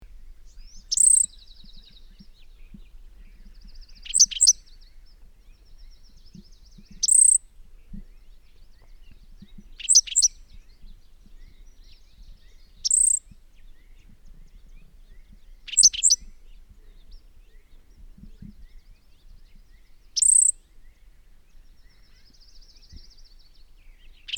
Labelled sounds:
Five-striped Sparrow (Amphispizopsis quinquestriata)
- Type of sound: song
- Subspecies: septentrionalis
- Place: California Gulch, Santa Cruz Co., Arizona, United States
- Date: 2009-05-22 05:45